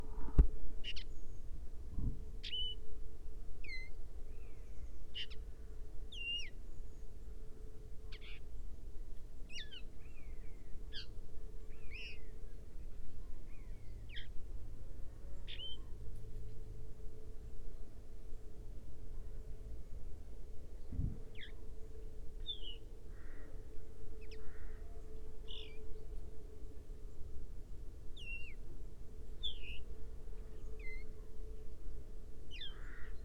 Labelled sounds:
Common Linnet (Linaria cannabina)
- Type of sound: call
- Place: Ryedale District (near West Lutton), North Yorkshire, England, United Kingdom
- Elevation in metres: 100
- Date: 2016-12-27 08:33
- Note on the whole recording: Linnet calls ... not filtered ... parabolic ... background noise